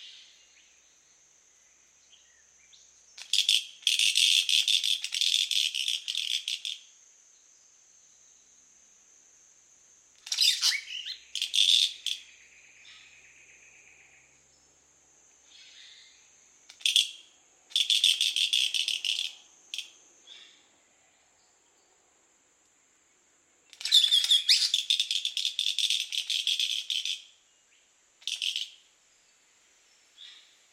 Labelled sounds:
Tooth-billed Bowerbird (Scenopoeetes dentirostris)
- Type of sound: song